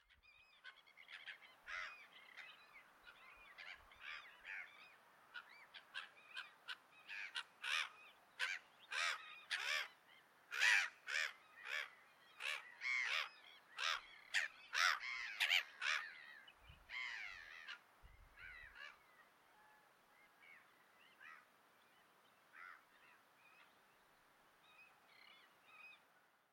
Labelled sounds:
Slender-billed Gull (Chroicocephalus genei)
- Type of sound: song
- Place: Langue de Barbarie NP, Saint-Louis, Senegal
- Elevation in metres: 0
- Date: 2016-04-03 08:00